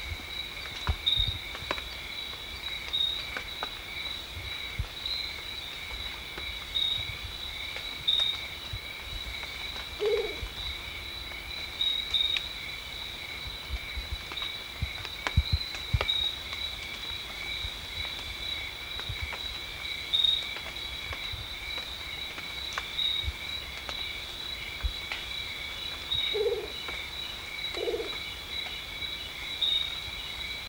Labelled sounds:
Band-bellied Owl (Pulsatrix melanota)
- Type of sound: call